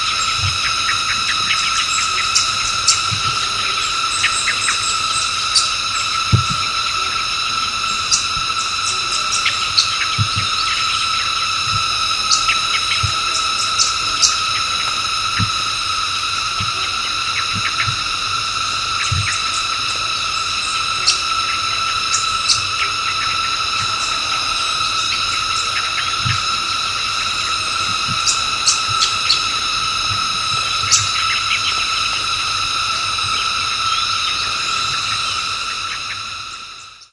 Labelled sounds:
Taiwan Thrush (Turdus niveiceps)